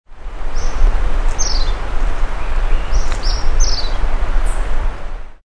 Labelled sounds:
Foothill Elaenia (Myiopagis olallai)
- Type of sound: Call?
- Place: Villa Rica area, Pasco, Peru
- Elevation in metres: 1650
- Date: 2010-07-18 15:00
- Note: After playback. 2 birds present - gave longer, rising song twice, but I missed it both times!